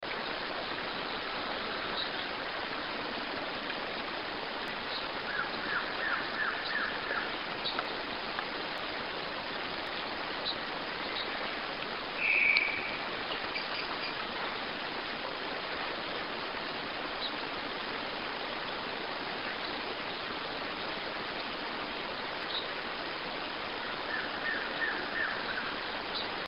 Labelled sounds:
White-bearded Antshrike (Biatas nigropectus)
- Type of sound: song
- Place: Gleba maior Reserva Biológica Estadual do Sassafrás, Doutor Pedrinho, Santa Catarina, Brazil
- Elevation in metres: 920
- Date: 2006-07-12